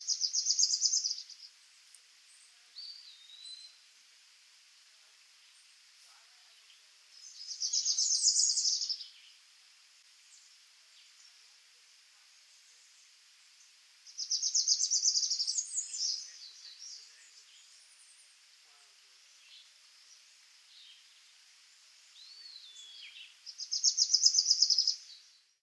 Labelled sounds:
Wilson's Warbler (Cardellina pusilla)
- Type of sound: song
- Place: Oak Hill, Davidson County, Tennessee, United States
- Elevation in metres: 240
- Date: 2015-05-13 12:00